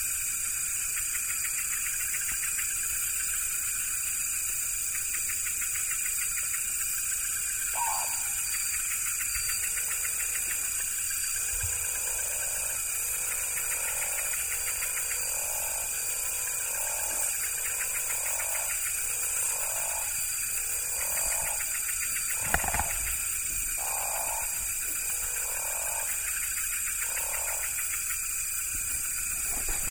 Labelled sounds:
Moluccan Scops Owl (Otus magicus)